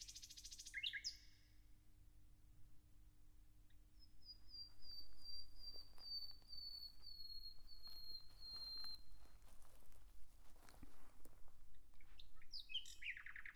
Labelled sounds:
Common Nightingale (Luscinia megarhynchos)
- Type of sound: song